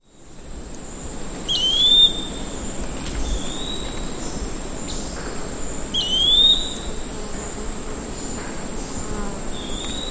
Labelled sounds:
Eastern Wood Pewee (Contopus virens)
- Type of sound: call
- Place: Puerto Vargas Trail, Cahuita National Park, Limón, Costa Rica
- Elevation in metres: 20
- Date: 2021-10-14 12:00
- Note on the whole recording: Calling from the middle levels of forest near a light gap